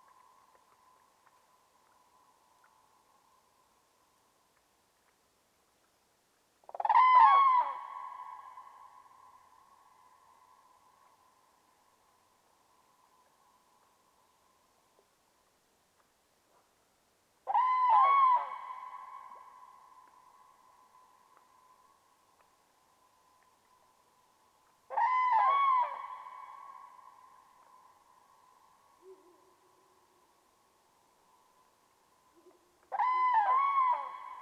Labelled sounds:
Common Crane (Grus grus)
- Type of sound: call